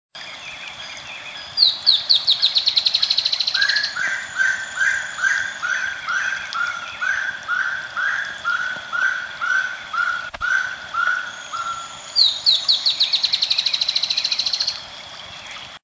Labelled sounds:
Slaty-breasted Wood Rail (Aramides saracura)
- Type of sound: song
- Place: Moconá, Misiones, Argentina
- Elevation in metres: 260